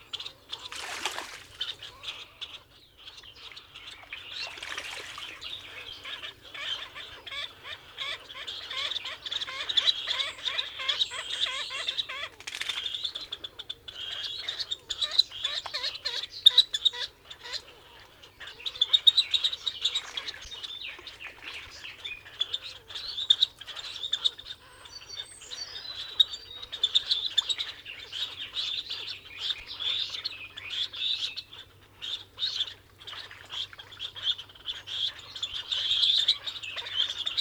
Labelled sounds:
Black-necked Grebe (Podiceps nigricollis)
- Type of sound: call